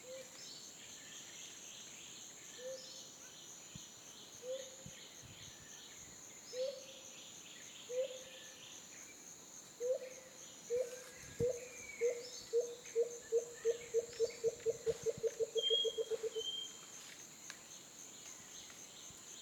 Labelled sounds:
Blue-headed Wood Dove (Turtur brehmeri)
- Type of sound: call
- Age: adult
- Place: Djomo, Bayanga, Sangha-Mbare, Central African Republic
- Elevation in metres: 380
- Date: 2020-12-19 10:30